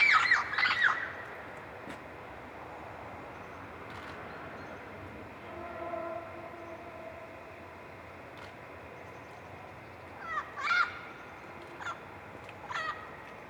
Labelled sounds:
Yellow-headed Amazon (Amazona oratrix)